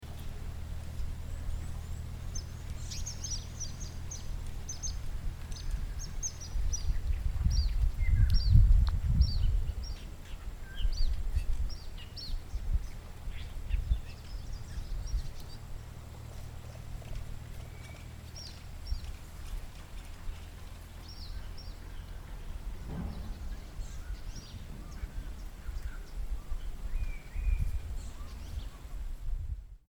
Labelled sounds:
Böhm's Bee-eater (Merops boehmi)
- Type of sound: call
- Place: Mvuu, Liwonde, Malawi
- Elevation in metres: 480
- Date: 2009-09-08 15:00